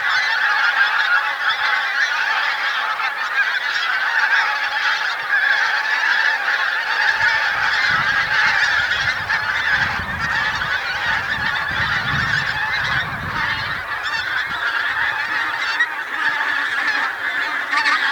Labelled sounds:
Pink-footed Goose (Anser brachyrhynchus)